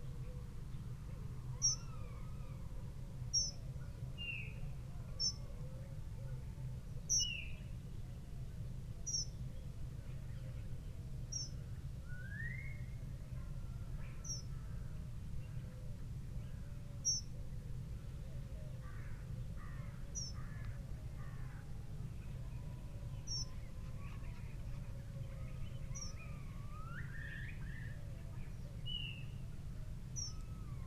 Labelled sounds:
Dunnock (Prunella modularis)
- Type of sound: call